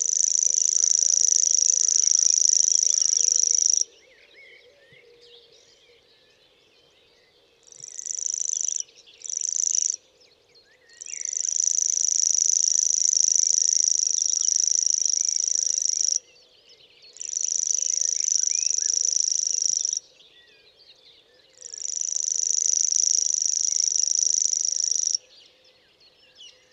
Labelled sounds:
Common Grasshopper Warbler (Locustella naevia)
- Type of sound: song